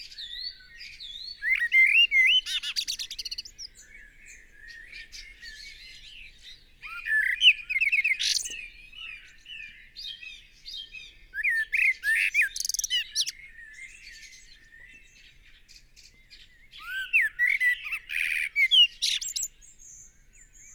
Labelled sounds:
Common Blackbird (Turdus merula)
- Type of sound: song
- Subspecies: merula
- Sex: male
- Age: adult
- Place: Ryedale District (near Helperthorpe), North Yorkshire, England, United Kingdom
- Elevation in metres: 80
- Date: 2020-04-17 05:09
- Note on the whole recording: Blackbird song ... dpa 4060s in parabolic to Mix Pre3 ... not filtered ... background noise